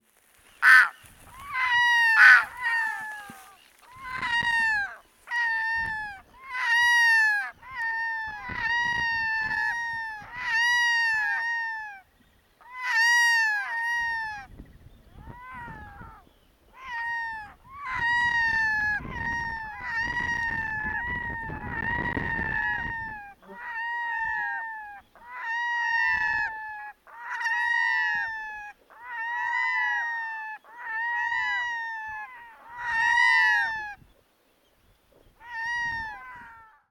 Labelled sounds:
Red-throated Loon (Gavia stellata)
- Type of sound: call, duet
- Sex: female, male
- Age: adult
- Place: Reykhólar, Reykhólahreppur, Iceland
- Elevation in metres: 0
- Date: 2023-07-21 14:00
- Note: plusieurs couples avec jeunes